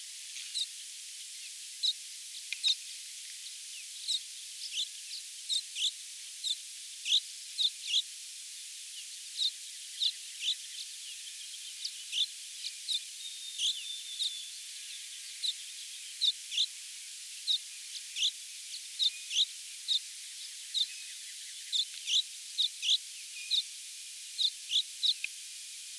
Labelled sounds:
Mangrove Swallow (Tachycineta albilinea)
- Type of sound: call, song
- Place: Topolobampo, Ahome, Sinaloa, Mexico
- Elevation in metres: 40
- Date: 2020-04-20 07:30